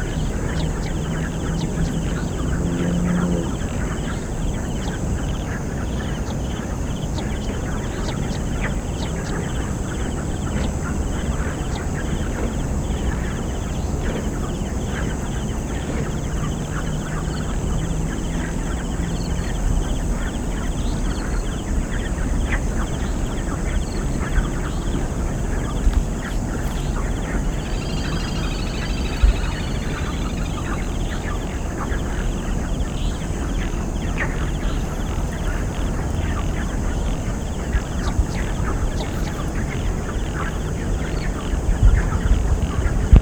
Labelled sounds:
Northern Shoveler (Spatula clypeata)
- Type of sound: call